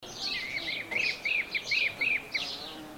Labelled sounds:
Blue-cheeked Bee-eater (Merops persicus)
- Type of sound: call
- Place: Douar Derkaoua, Province d'Errachidia, Drâa-Tafilalet, Morocco
- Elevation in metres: 750
- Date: 2017-04-05 07:00